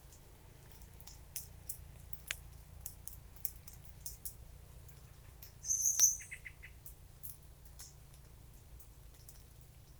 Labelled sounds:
Rufous-collared Thrush (Turdus rufitorques)
- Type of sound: call
- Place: Cruz Cantulam, San Cristóbal de las Casas, Chiapas, Mexico
- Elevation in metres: 2400
- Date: 2021-09-14 07:50